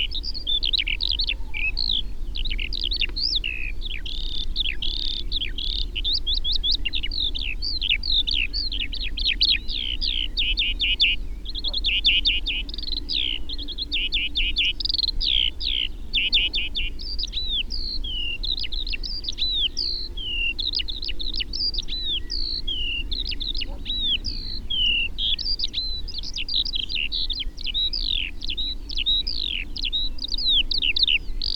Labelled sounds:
Eurasian Skylark (Alauda arvensis)
- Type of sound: song